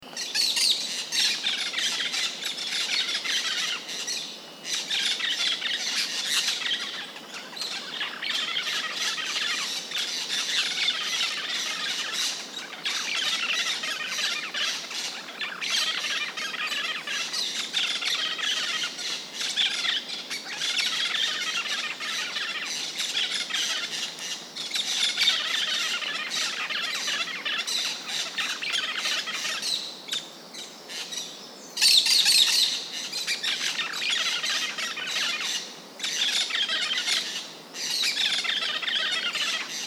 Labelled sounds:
Plain Parakeet (Brotogeris tirica)
- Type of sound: call, flight call, song
- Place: Reserva Biológica do Tinguá, Miguel Pereira, Rio de Janeiro, Brazil
- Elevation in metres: 850
- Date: 2020-11-14 11:00